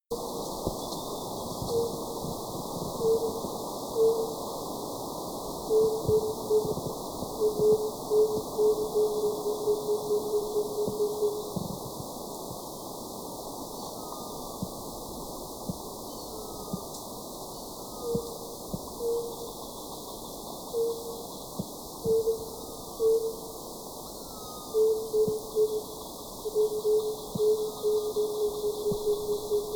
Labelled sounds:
Tambourine Dove (Turtur tympanistria)
- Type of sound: call
- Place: Nyamigado camp (and day trips from here), Mafwemiro forest, Mpwapwa, Dodoma Region, Tanzania
- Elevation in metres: 2015
- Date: 2019-06-15 09:55